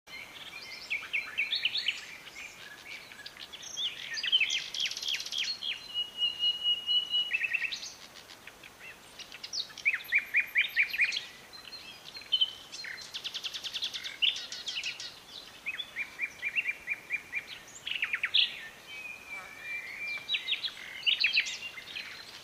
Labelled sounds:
Common Nightingale (Luscinia megarhynchos)
- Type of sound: call, song
- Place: observatorio del acebrón, el rocío, huelva, andalucía, Spain
- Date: 2015-05-26
- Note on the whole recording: Pequeña disputa territorial de dos machos y algunos más cantando de fondo. Este observatorio consta de un antiguo palacio visitable construído en la primera mitad del siglo XX y de una serie de recorridos por la naturaleza de la zona. La zona es bastante atípica ya que reina un clima bastante húmedo y fresco y hay un sendero que pasa cerca de un arroyo cuyas orillas están revestidas de carrizos, tarays, helechos de hasta metro y medio de altura y diversos árboles con plantas trepadoras. El ambiente ciertamente es de bosque prehistórico